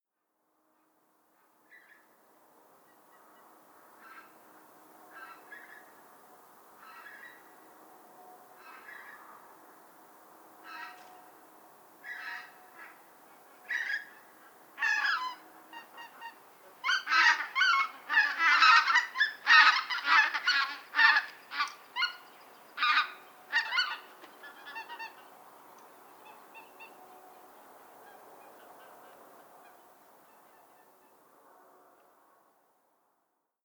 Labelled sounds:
Greater White-fronted Goose (Anser albifrons)
- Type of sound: flight call, nocturnal flight call
- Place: Arnhem, Arnhem, Gelderland, Netherlands
- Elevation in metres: 10
- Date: 2018-03-27 00:47